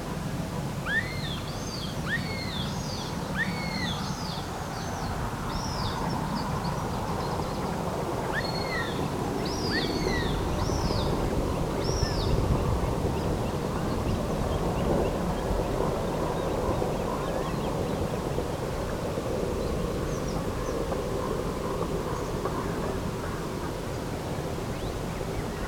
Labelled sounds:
Western Marsh Harrier (Circus aeruginosus)
- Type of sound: begging call